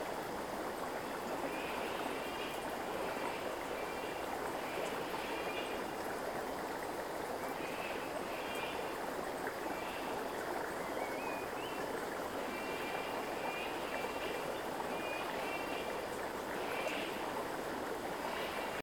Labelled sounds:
Sulphur-crested Cockatoo (Cacatua galerita)
- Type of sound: call